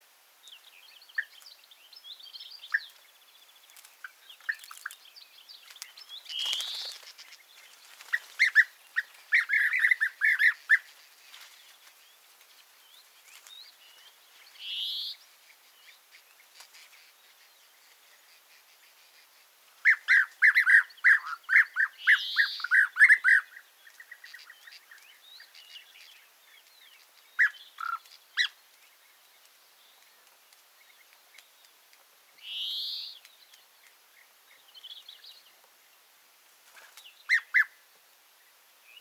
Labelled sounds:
European Bee-eater (Merops apiaster)
- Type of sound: call, flight call
- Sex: female, male
- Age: adult
- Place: Córdoba (near Santa Cruz), Córdoba, Andalucía, Spain
- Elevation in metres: 280
- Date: 2022-07-06
- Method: in the hand
- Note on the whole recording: varias parejas saludándose y preparando para su consumo las abejas y avispas que capturan. El hábitat consiste en un olivar de sierra en explotación tradicional de suelo escarpado y con matorral y vegetación herbácea